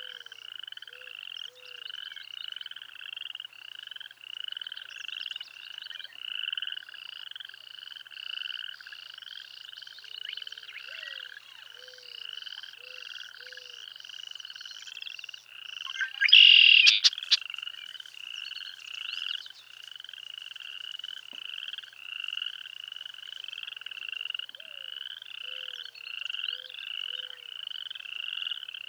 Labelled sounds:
Red-winged Blackbird (Agelaius phoeniceus)